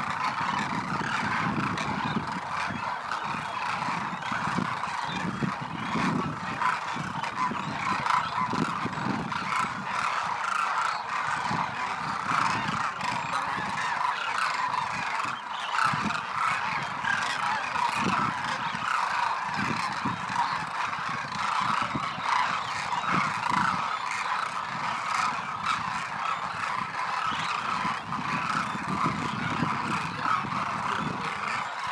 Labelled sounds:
Demoiselle Crane (Grus virgo)
- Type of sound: call